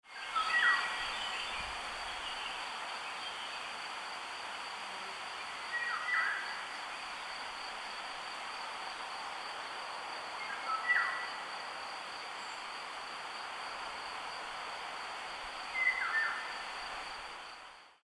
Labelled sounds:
Eurasian Golden Oriole (Oriolus oriolus)
- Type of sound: song
- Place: Payzac, Dordogne, Aquitaine, France
- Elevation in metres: 300
- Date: 2015-05-21 10:00